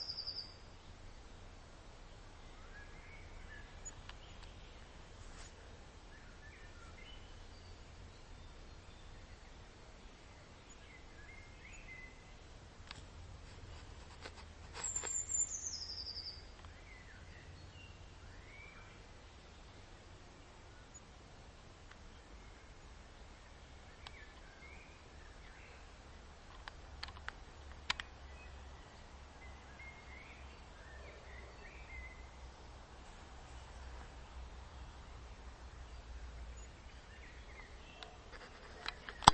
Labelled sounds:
Eurasian Blue Tit (Cyanistes caeruleus)
- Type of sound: song
- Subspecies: caeruleus
- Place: Płaza Dolna II. (near Płaza), Powiat chrzanowski, Małopolskie, Poland
- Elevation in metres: 340
- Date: 2021-05-23 11:15